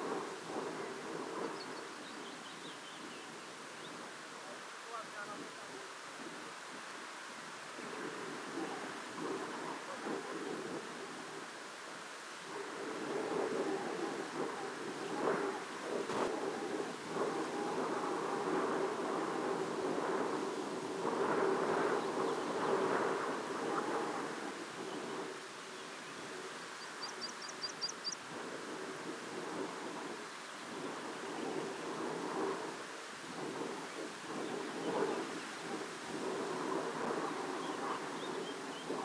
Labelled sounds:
Meadow Pipit (Anthus pratensis)